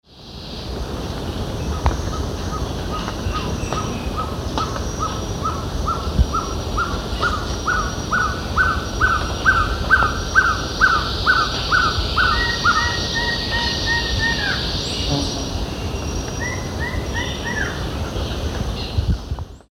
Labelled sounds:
Amazonian Trogon (Trogon ramonianus)
- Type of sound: song
- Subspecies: crissalis
- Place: Morona-Santiago: e-slope Cord. de Cutucú: Uuntsuants, Ecuador
- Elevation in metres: 650
- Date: 2002-01-22 10:01